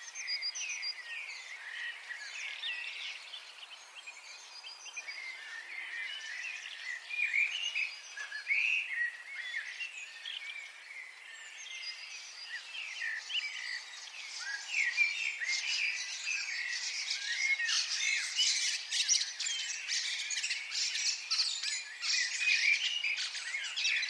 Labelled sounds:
Fieldfare (Turdus pilaris)